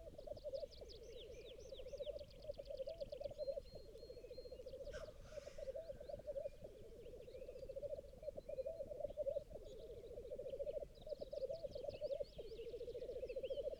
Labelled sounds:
Black Grouse (Lyrurus tetrix)